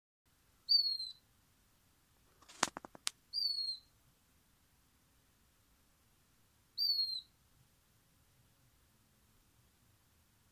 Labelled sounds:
Northern Beardless Tyrannulet (Camptostoma imberbe)
- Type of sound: call
- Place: Zentla, Veracruz, Mexico
- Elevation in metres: 750
- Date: 2018-02-24 09:30